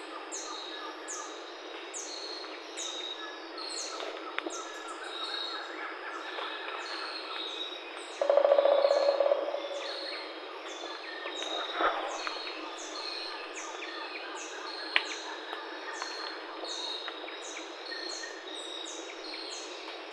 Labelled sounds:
Lineated Woodpecker (Dryocopus lineatus)
- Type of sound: drumming